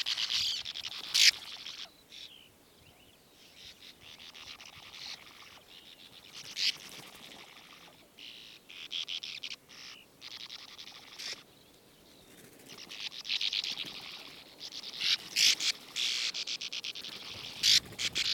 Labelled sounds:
Sand Martin (Riparia riparia)